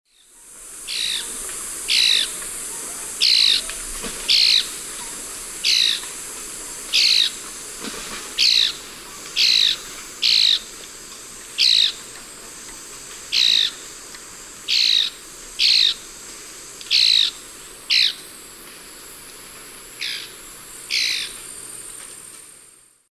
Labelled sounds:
White-plumed Antbird (Pithys albifrons)
- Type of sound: calls
- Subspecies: peruvianus
- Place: Sucumbíos: 'Sacha Lodge', n bank Río Napo, Ecuador
- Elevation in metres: 220
- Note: Moore et al. 2013: Bird Sounds of Ecuador DVD Excited bird